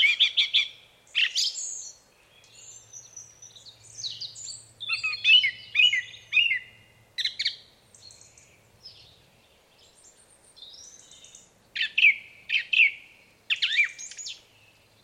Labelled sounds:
Song Thrush (Turdus philomelos)
- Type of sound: song